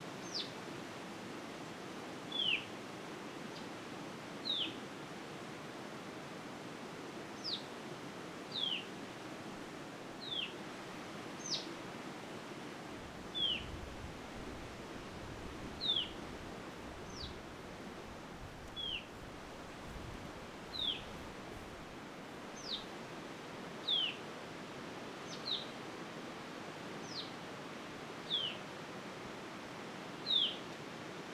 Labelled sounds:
White-capped Tanager (Sericossypha albocristata)
- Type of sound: call
- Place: Finca Suasie Birdwatching & Lodging, La Calera, Cundinamarca, Colombia
- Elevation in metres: 3100
- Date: 2023-03-12 08:30